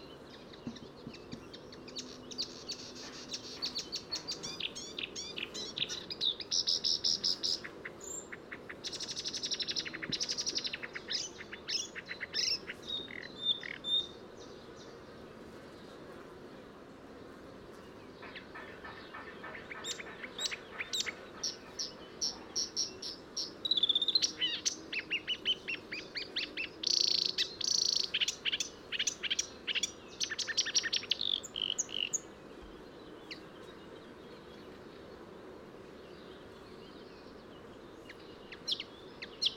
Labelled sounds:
Marsh Warbler (Acrocephalus palustris)
- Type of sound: song